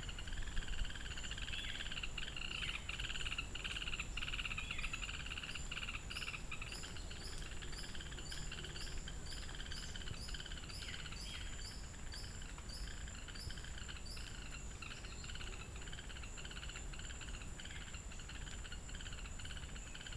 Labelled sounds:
Plain-brown Woodcreeper (Dendrocincla fuliginosa)
- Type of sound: song